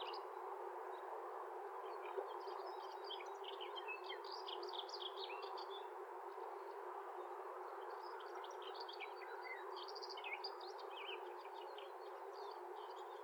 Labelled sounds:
Garden Warbler (Sylvia borin)
- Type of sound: subsong